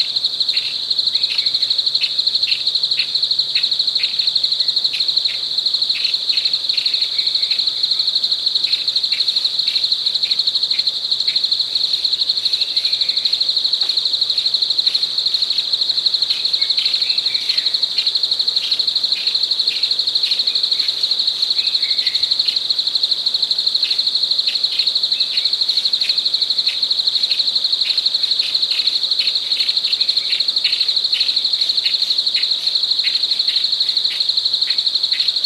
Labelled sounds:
Tanzanian Illadopsis (Illadopsis distans)